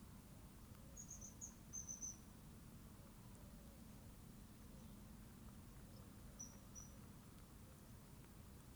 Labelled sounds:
Common Kingfisher (Alcedo atthis)
- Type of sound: call, flight call
- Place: Genêts, Manche, Normandy, France
- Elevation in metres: 10
- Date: 2021-01-07 09:30
- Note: Vole le long de la roselière